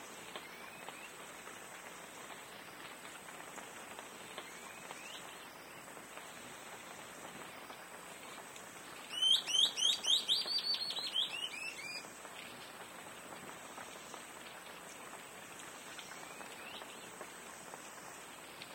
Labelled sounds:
Bicolored Antbird (Gymnopithys bicolor)
- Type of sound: song